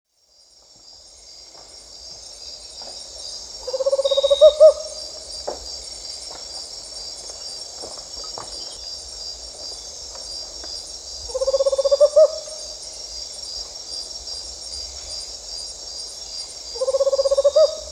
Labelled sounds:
Tropical Screech Owl (Megascops choliba)
- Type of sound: song
- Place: Sabalillo, Loreto, Peru
- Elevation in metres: 100